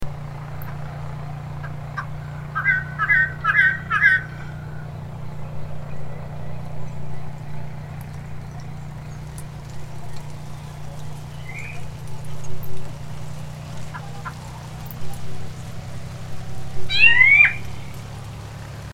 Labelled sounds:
Spectacled Thrush (Turdus nudigenis)
- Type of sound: call
- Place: Boa Vista, Boa Vista, Roraima, Brazil
- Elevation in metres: 70
- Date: 2011-07-03 17:30
- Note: Na floresta de galeria do rio Cauamé, próximo ao rio Branco. Inclui duas formas de chamado da espécie, que são muito mais emitidas do que o canto